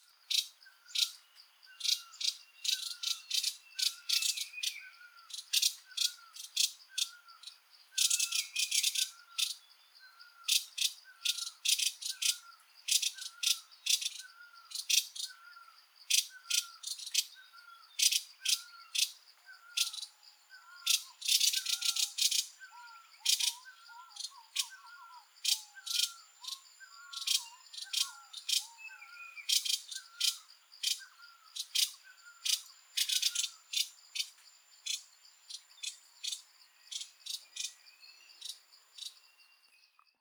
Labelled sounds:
Grey-throated Babbler (Stachyris nigriceps)
- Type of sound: alarm call
- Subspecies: yunnanensis
- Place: Phahom slope forest, Vientiane Province, Laos
- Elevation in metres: 800
- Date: 2023-04-17 07:45
- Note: Two birds (a presumed pair) calling excitedly on edge of track, for unknown reason